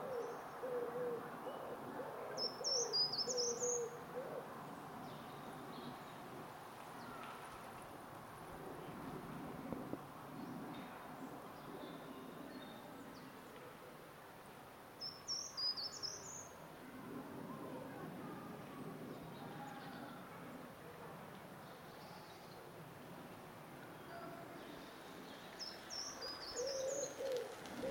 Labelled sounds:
Short-toed Treecreeper (Certhia brachydactyla)
- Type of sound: song
- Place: Park Zielona (near Dąbrowa Górnicza), Dąbrowa Górnicza, Śląskie, Poland
- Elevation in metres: 260
- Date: 2022-03-27 15:00